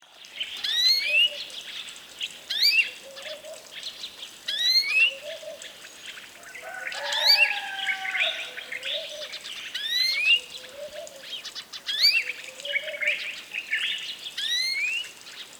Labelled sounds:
European Greenfinch (Chloris chloris)
- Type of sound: alarm call
- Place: Mazzouna, Sidi Bou Zid, Tunisia
- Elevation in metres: 120
- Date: 2016-02-12 06:50